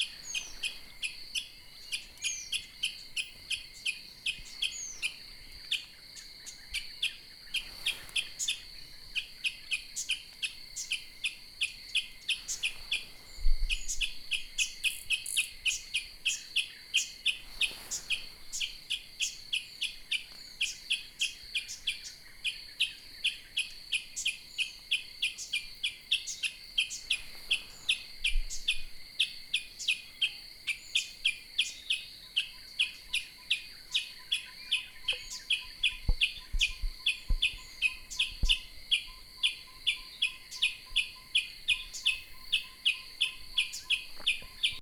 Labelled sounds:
Yellow-whiskered Greenbul (Eurillas latirostris)
- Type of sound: alarm call